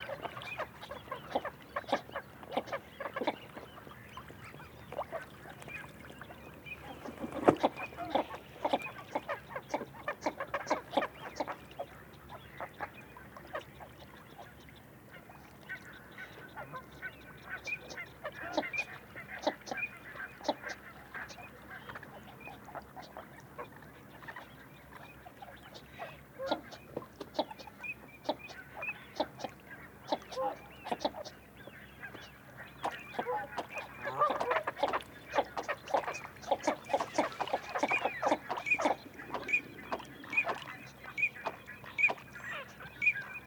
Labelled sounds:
Northern Shoveler (Spatula clypeata)
- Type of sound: call
- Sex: female, male
- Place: Caerlaverock WWT, Dumfriesshire, Scotland, United Kingdom
- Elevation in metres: 10
- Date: 2019-12-09 06:00
- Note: display calls small group; unprocessed